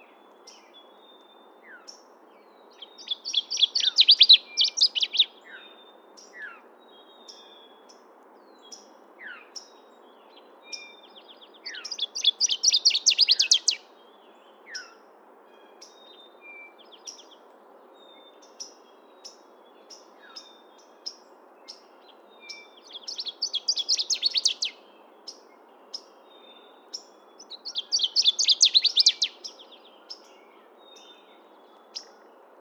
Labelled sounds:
Northern Waterthrush (Parkesia noveboracensis)